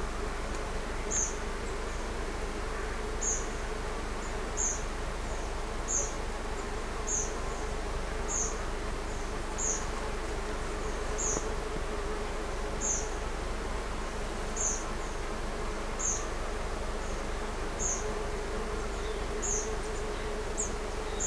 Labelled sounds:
Olive-backed Pipit (Anthus hodgsoni)
- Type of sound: call